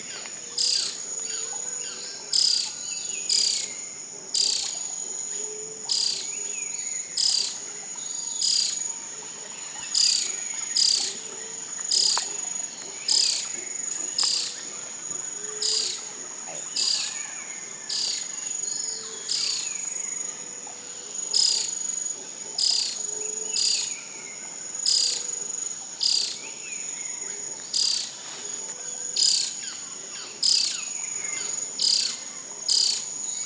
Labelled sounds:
Spotted Antbird (Hylophylax naevioides)
- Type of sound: song
- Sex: male
- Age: adult
- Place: Cana, Darien Province, Panama
- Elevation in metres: 850
- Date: 2019-05-03 07:48